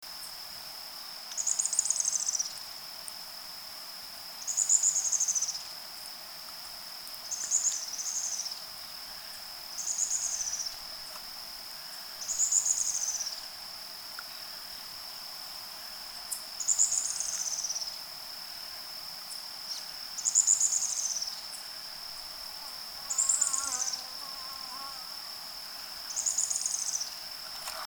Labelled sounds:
Olive Spinetail (Cranioleuca obsoleta)
- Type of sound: song
- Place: Canoinhas, Santa Catarina, Brazil
- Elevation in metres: 750
- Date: 2016-03-16 07:30
- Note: FCF1601 - Fonoteca Casa da Floresta